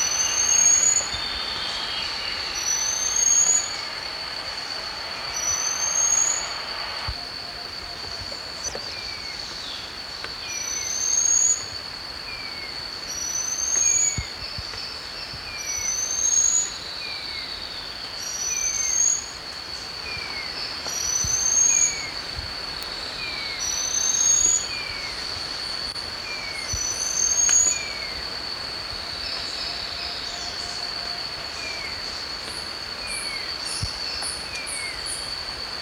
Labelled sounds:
Black-streaked Puffbird (Malacoptila fulvogularis)
- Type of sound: song